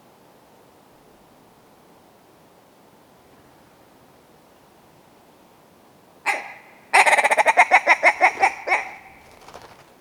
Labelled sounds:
Willow Ptarmigan (Lagopus lagopus)
- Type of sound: song